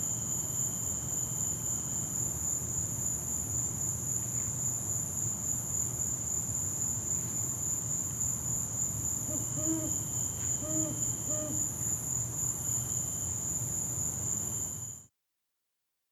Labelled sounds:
Great Horned Owl (Bubo virginianus)
- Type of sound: song